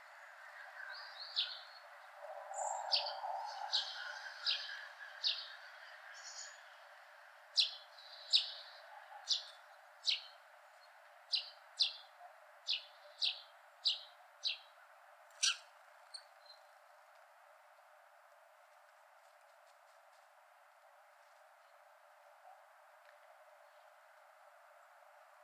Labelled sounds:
Eurasian Tree Sparrow (Passer montanus)